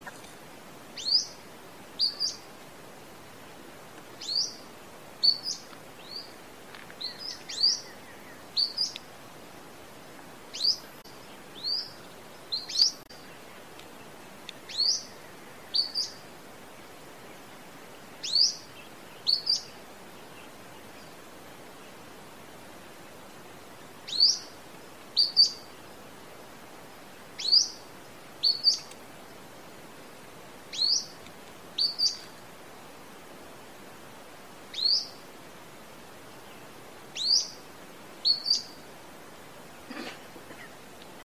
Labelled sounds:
Grey-bellied Spinetail (Synallaxis cinerascens)
- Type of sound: call
- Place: Sitio água da rainha, São Francisco de Paula, RS, Brazil
- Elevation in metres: 800
- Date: 2012-09-15 16:21